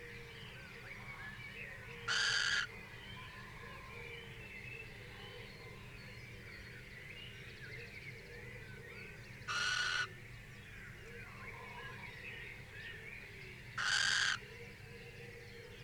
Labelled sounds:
Little Owl (Athene noctua)
- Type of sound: call